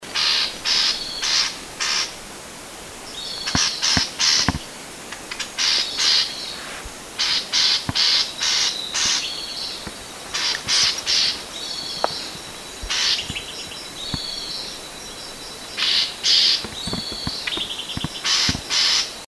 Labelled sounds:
Long-billed Wren (Cantorchilus longirostris)
- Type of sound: chamado
- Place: Reservas legais/Brandão, Cuite-PB, Paraíba, Brazil
- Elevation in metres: 450
- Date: 2014-04-27 05:20